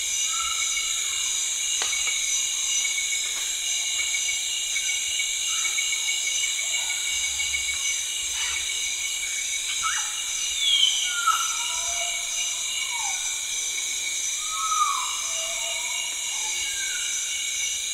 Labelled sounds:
Grey Parrot (Psittacus erithacus)
- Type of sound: song